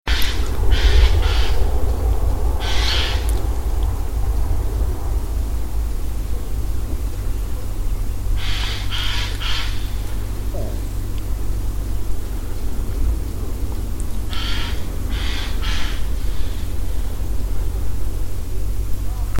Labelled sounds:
Eurasian Jay (Garrulus glandarius)
- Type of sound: alarm call, call
- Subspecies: albipectus
- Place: Casalalta, Provincia di Perugia, Umbria, Italy
- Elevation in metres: 260
- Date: 2020-01-13 15:00